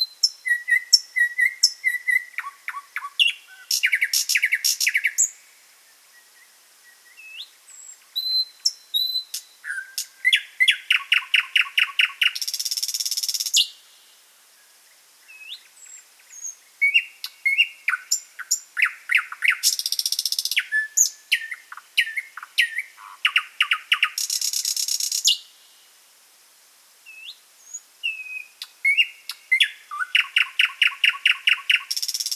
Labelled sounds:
Thrush Nightingale (Luscinia luscinia)
- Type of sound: song